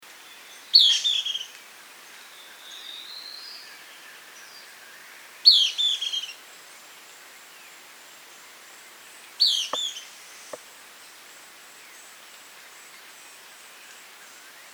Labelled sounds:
Grey-breasted Flycatcher (Lathrotriccus griseipectus)
- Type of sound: song
- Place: Jorupe NR, Loja, Ecuador
- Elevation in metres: 650
- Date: 2018-03-26